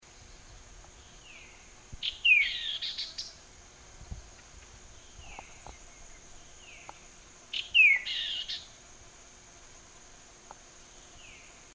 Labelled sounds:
Chestnut-capped Babbler (Timalia pileata)
- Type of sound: call
- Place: Sorng Rokavorn Community Forest, Oddar Meanchey Province, Cambodia
- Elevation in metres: 60
- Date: 2010-11-23 09:45
- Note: not seen - hidden in tall grass